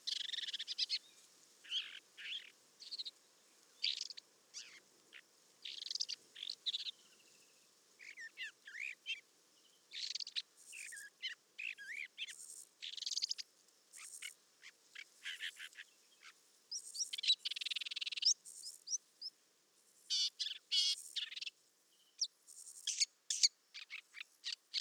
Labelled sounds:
Woodchat Shrike (Lanius senator)